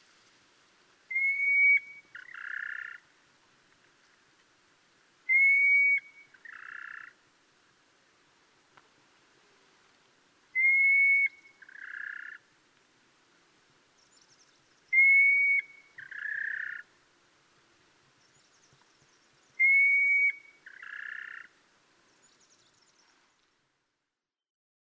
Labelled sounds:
Muisca Antpitta (Grallaria rufula)